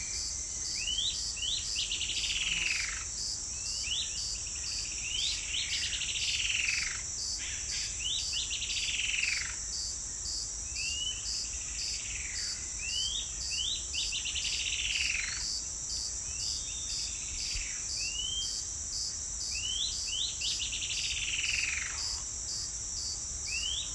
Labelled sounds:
Bluish-slate Antshrike (Thamnomanes schistogynus)
- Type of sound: song